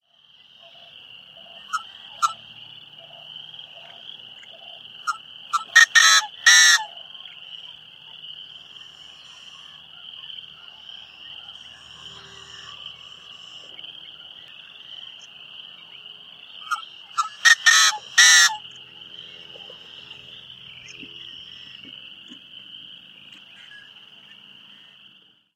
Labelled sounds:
Yellow-headed Blackbird (Xanthocephalus xanthocephalus)
- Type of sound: song
- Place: Benson, Cache County, Utah, United States
- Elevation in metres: 1300
- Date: 2014-04-10 20:10
- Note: Interval between songs shortened. eBird checklist